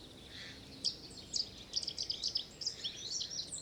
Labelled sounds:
Cetti's Warbler (Cettia cetti)
- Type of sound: song
- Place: Wijk bij Duurstede, Wijk bij Duurstede, Utrecht, Netherlands
- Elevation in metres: 4
- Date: 2020-04-19 10:48
- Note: Olympus L12 with 2 Primo EM172 mics. Habitat: directly next to freshwater pond, with hawthorn and willow alongside . Bird sang while hidden in willow bushes in this recording